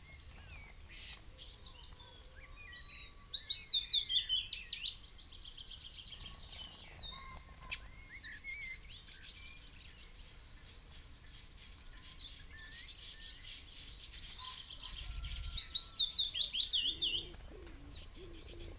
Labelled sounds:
Willow Warbler (Phylloscopus trochilus)
- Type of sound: song